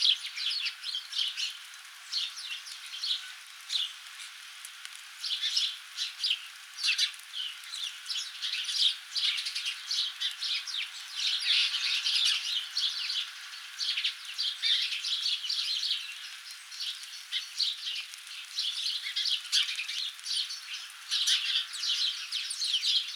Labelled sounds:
House Sparrow (Passer domesticus)